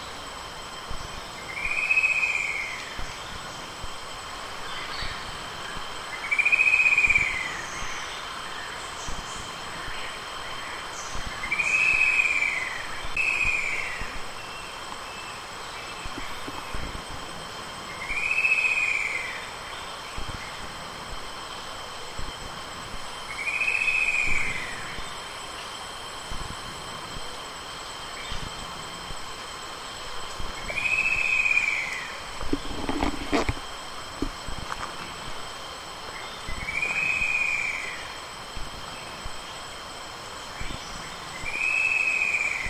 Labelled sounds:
Yellow-billed Kingfisher (Syma torotoro)
- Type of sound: song